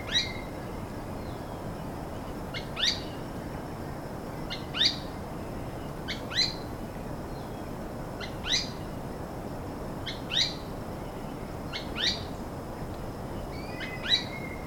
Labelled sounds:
Azara's Spinetail (Synallaxis azarae)